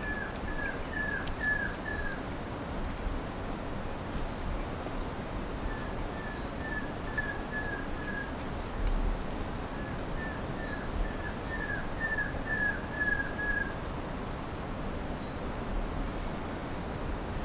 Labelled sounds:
Gorgeted Wood Quail (Odontophorus strophium)